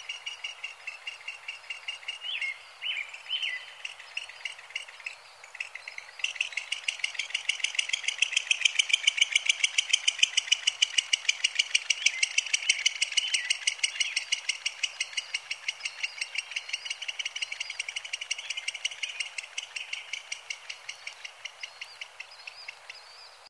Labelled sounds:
American Barn Owl (Tyto furcata)
- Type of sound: begging call